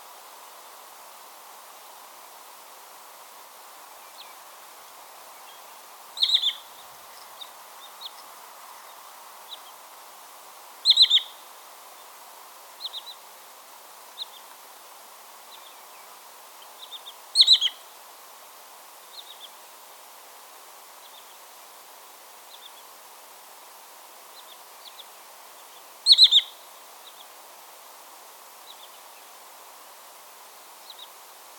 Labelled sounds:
Wood Sandpiper (Tringa glareola)